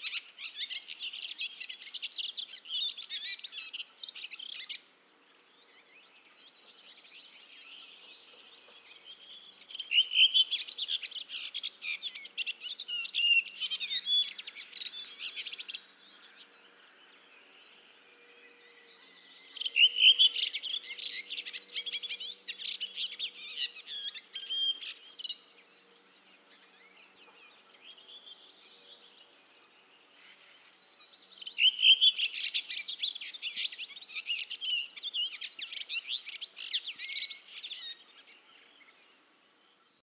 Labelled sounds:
Redwing (Turdus iliacus)
- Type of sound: song